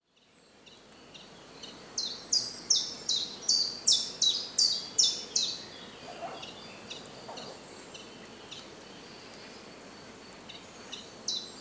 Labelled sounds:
Common Chiffchaff (Phylloscopus collybita)
- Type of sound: song
- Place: Marnaves, Tarn, Occitanie, France
- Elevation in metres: 460
- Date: 2020-06-21 08:45